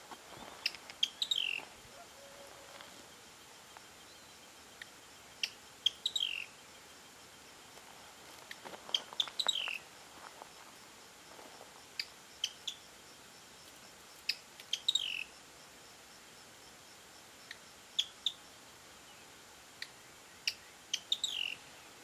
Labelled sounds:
Pearly-vented Tody-Tyrant (Hemitriccus margaritaceiventer)
- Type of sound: call, song
- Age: adult
- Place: Porto Franco, Maranhão Ecopousada Brasil, Brazil
- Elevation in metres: 280
- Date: 2022-12-01 6:41
- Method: in the hand